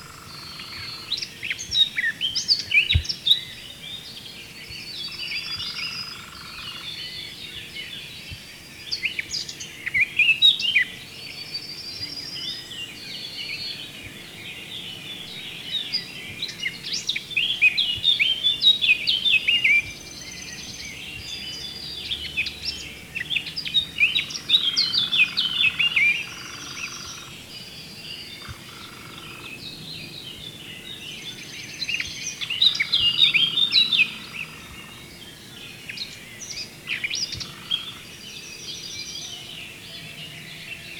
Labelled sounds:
Eurasian Blackcap (Sylvia atricapilla)
- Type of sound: song